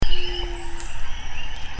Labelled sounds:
Ruddy Quail-Dove (Geotrygon montana)
- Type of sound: song
- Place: Ceiba Country Inn, Ceiba, Saco, Puerto Rico
- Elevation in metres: 150
- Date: 2014-03-07 06:27
- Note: Single strophe of lilting coo song. Habitat is humid tropical forest surrounding sparse residential area in foothills